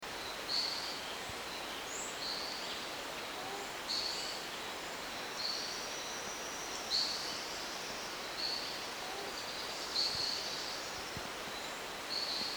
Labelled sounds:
Scaly Ground Roller (Geobiastes squamiger)
- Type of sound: song
- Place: Toamasina Province; Andasibe-Mantadia National Park, Mantadia, Madagascar
- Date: 1993-11-05 09:50
- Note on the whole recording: Previously published on AVoCet as AV10352. Certainty: 100%. ID determined by: seen well singing. Response to playback. GPS: estimate. later cuts are response to playback